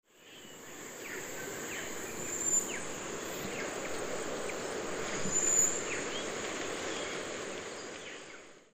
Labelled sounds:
Blue-crowned Lorikeet (Vini australis)
- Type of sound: call
- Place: Upolu, Vaisigano Valley, Afiamalu area, Western Samoa
- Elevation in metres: 700
- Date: 2012-07-18 09:25
- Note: Bird calling from a patch of plantation in secondary forest. Equipment used: Telinga pro7 Stereo Dat Mic, Sound Devices 702